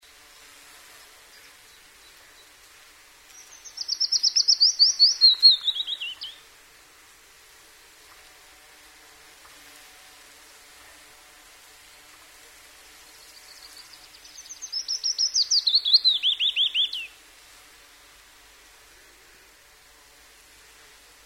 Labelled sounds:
Willow Warbler (Phylloscopus trochilus)
- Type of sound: song
- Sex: male
- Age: adult
- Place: Chaam, Alphen-Chaam, North Brabant, Netherlands
- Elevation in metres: 10
- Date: 2023-04-09 14:00